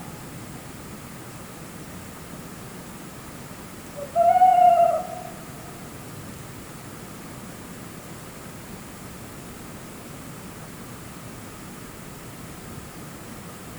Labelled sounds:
Tawny Owl (Strix aluco)